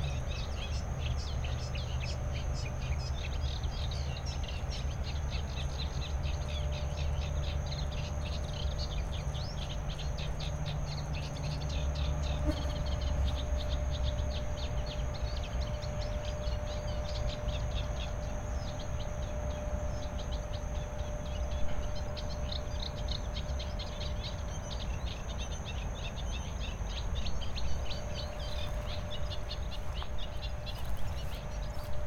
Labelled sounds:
Eurasian Reed Warbler (Acrocephalus scirpaceus)